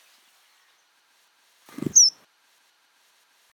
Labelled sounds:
Yellow-browed Warbler (Phylloscopus inornatus)
- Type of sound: flight call
- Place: Horumersiel, Niedersachsen, Germany
- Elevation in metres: 10
- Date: 2022-09-25 10:00
- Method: in the hand